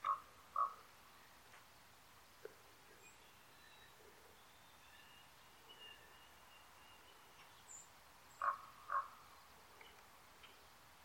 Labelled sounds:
Northern Raven (Corvus corax)
- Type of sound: call
- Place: Burrillville, Providence County, Rhode Island, United States
- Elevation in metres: 170
- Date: 2015-04-30 06:47
- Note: Recorded with Canon EOS Rebel T3i built-in mic. Filtered for wind noise and then amplified slightly. Habitat: Freshwater lake, residential area, deciduous forest. Behavior: Wandering about a fairly wide area until perched. Gave calls a few times then continued to wander. Later seen with a food item (passerine?) in its bill as it flew over. Conditions: Very calm, overcast morning